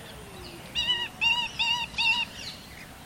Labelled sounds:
Pheasant-tailed Jacana (Hydrophasianus chirurgus)
- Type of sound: flight call
- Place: Yala National Park, Buttuwa, Southern Province., Sri Lanka
- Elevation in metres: 10
- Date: 2014-12-14 16:00